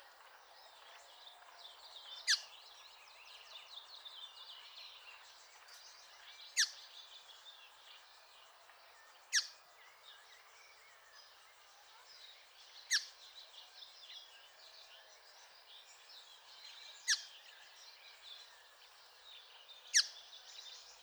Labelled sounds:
Bronzed Cowbird (Molothrus aeneus)
- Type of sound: call
- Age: juvenile
- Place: Oaxaca, San Augustin Etla, terreno de Golf, Mexico
- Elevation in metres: 1700
- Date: 2023-07-03 09:56